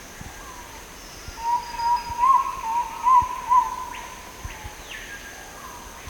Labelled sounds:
Spotted Antpitta (Hylopezus macularius)
- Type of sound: song
- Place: Iwokrama River Lodge, Guyana
- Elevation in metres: 70
- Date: 2016-06-22 09:00